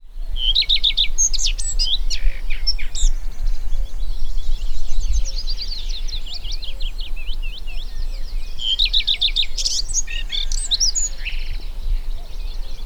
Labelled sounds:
Common Redstart (Phoenicurus phoenicurus)
- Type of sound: song
- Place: Beddgelert, Gwynedd, Wales, United Kingdom
- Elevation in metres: 50
- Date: 2023-05-21 06:09